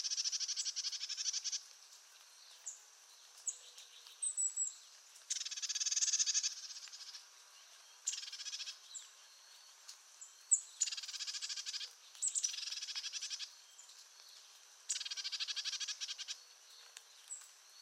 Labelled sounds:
Bridled Titmouse (Baeolophus wollweberi)
- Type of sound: call